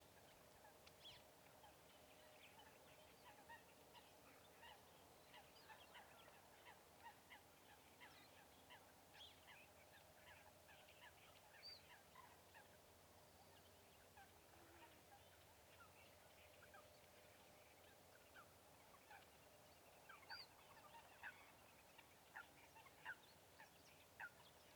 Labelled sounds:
Eurasian Coot (Fulica atra)
- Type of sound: call
- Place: Sakaka, Sakaka, Al Jowf, Saudi Arabia
- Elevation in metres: 550
- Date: 2021-11-12 07:30